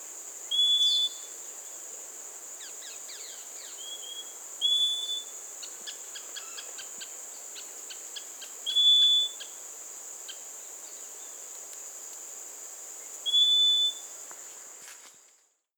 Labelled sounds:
Purple-throated Euphonia (Euphonia chlorotica)
- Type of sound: call
- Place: Reserva Natural Palmarí, Rio Javarí, AM, Brazil
- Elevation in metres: 80
- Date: 2020-10-16 10:00